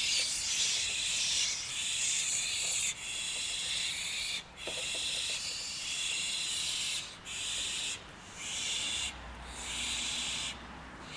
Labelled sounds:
Western Barn Owl (Tyto alba)